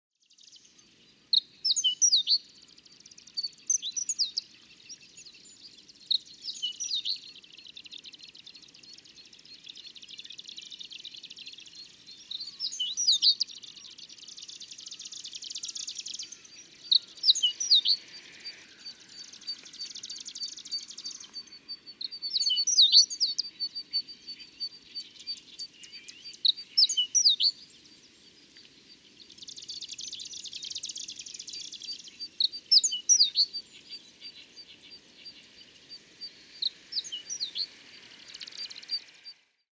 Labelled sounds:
Japanese Reed Bunting (Emberiza yessoensis)
- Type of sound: song
- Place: Tonegawa, Chiba Prefecture, Japan
- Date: 2015-05-16 14:00